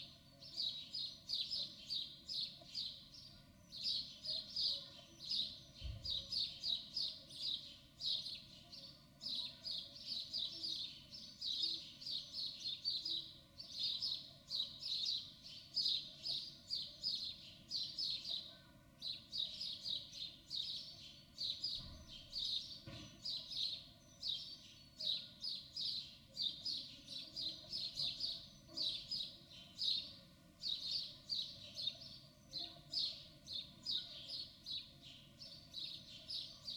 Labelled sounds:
House Sparrow (Passer domesticus)